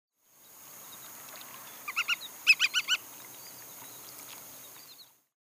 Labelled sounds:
Willet (Tringa semipalmata)
- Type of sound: flight call
- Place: Merritt Island NWR, Pumphouse Road, Brevard County, Florida, United States
- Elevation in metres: 0
- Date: 2015-08-08 08:17
- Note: short flight over shallow water